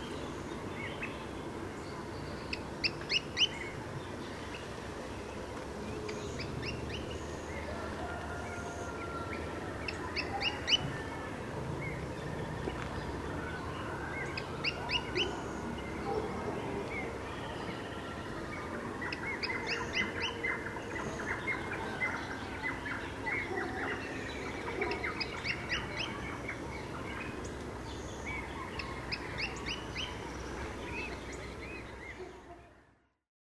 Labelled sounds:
Pearly-vented Tody-Tyrant (Hemitriccus margaritaceiventer)
- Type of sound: song